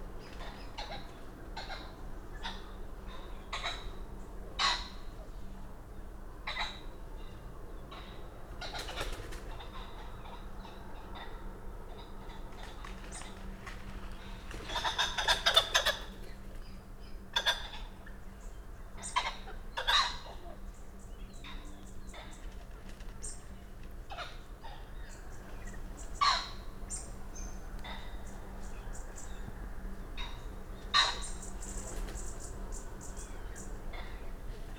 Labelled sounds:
Common Pheasant (Phasianus colchicus)